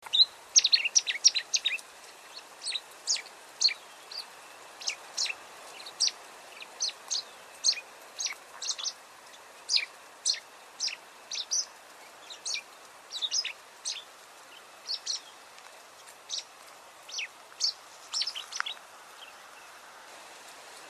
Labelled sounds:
Cetti's Warbler (Cettia cetti)
- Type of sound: song
- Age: juvenile
- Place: Paul de Lagos, Lagos, Faro, Portugal
- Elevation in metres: 30
- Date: 2019-08-27 17:22